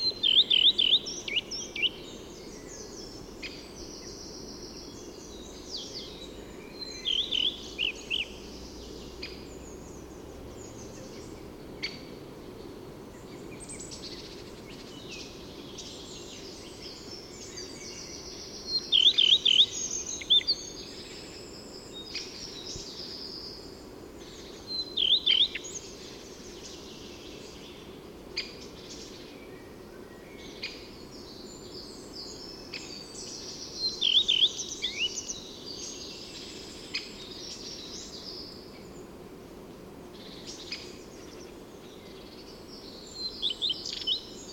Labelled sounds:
Common Redstart (Phoenicurus phoenicurus)
- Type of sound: song